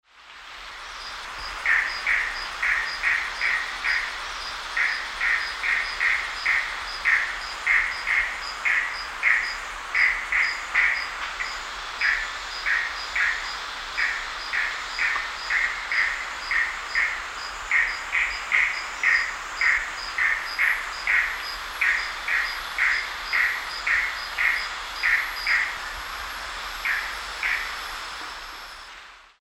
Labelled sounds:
Orange-fronted Barbet (Capito squamatus)
- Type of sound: call
- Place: Esmeraldas: Corriente Grande, Salto del Bravo, Río Bravo, Ecuador
- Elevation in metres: 120
- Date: 1999-11-14